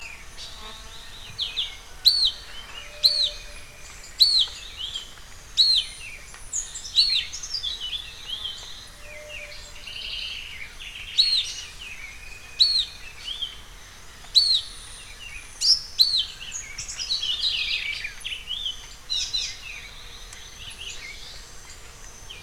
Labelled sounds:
Grey-crowned Flatbill (Tolmomyias poliocephalus)
- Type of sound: song
- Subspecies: klagesi
- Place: Rio Grande area, Bolivar, Venezuela
- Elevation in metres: 100
- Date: 2003-08-06 06:30
- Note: ID certainty 100%. (Archiv. tape 176 side B track 14 seq. A)